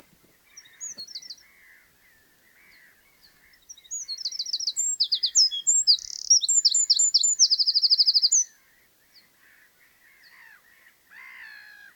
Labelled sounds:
Eurasian Wren (Troglodytes troglodytes)
- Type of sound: song
- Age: adult
- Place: Fjerritslev, Jammerbugt Municipality, North Denmark Region, Denmark
- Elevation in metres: 0
- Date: 2021-04-20 12:51